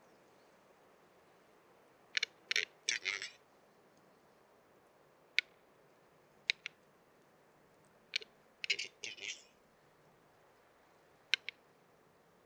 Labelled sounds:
Western Capercaillie (Tetrao urogallus)
- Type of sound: song
- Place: Bellefontaine, Jura, Bourgogne-Franche-Comté, France
- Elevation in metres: 1300
- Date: 2021-04-19 06:30